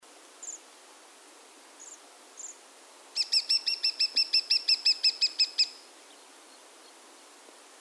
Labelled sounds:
Lesser Spotted Woodpecker (Dryobates minor)
- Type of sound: call
- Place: Sallandse Heuvelrug, Netherlands
- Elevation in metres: 30
- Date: 2013-04-12 11:30
- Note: This lesser spotted woodpecker started his call while I was recording waxwings on the Sallandse Heuvelrug. Great crisp recording of call